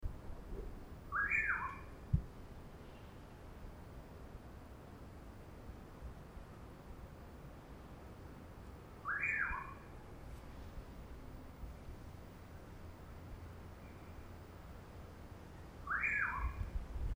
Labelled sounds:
Pauraque (Nyctidromus albicollis)
- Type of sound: song
- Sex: male
- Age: adult
- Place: São Paulo, São Paulo, São Paulo, Brazil
- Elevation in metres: 800
- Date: 2021-10-04 21:00
- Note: Recorded on a Zoom H1n Handy Recorder